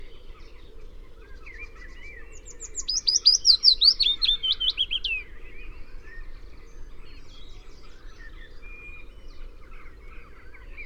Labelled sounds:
Willow Warbler (Phylloscopus trochilus)
- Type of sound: song
- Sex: male
- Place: Ryedale District (near Helperthorpe), North Yorkshire, England, United Kingdom
- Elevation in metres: 80
- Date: 2010-05-28 06:08